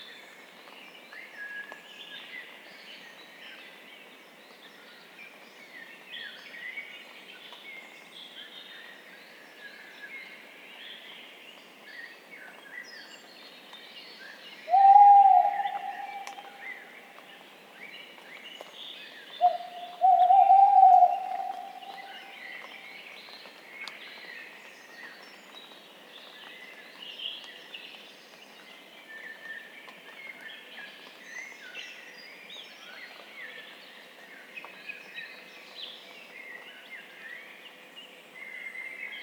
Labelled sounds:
Tawny Owl (Strix aluco)
- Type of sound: song